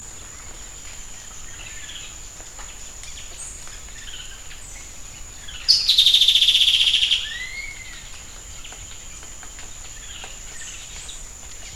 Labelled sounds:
Spix's Woodcreeper (Xiphorhynchus spixii)
- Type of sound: song
- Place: Carajás, Aguas Claras area, Pará, Brazil
- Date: 2005-01-13 11:00
- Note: ID certainty 100%. (Archiv. tape 353 side B track 3 seq. A)